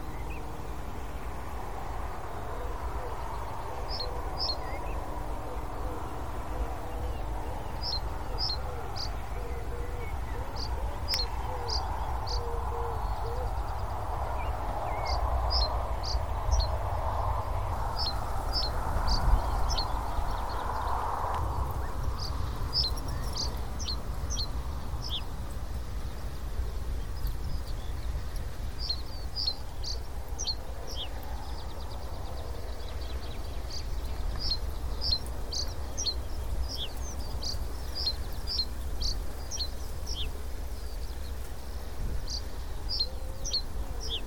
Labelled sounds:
Common Reed Bunting (Emberiza schoeniclus)
- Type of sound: song